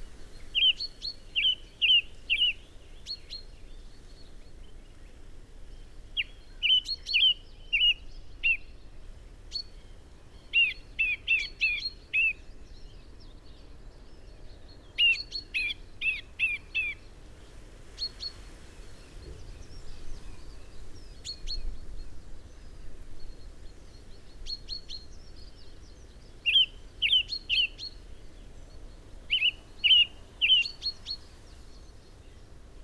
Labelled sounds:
Song Thrush (Turdus philomelos)
- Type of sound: song